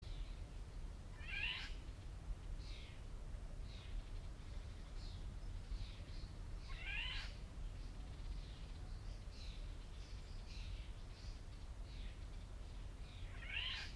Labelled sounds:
Eurasian Golden Oriole (Oriolus oriolus)
- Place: Eğirdir, Eğirdir, Isparta, Turkey
- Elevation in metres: 900
- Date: 2021-07-17 06:30